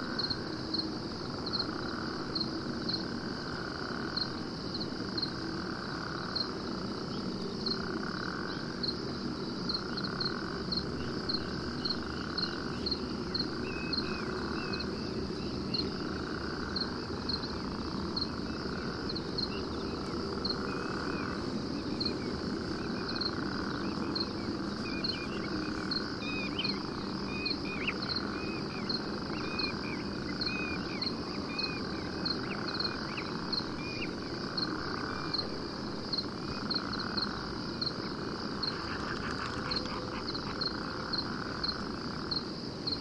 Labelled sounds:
Lichtenstein's Sandgrouse (Pterocles lichtensteinii)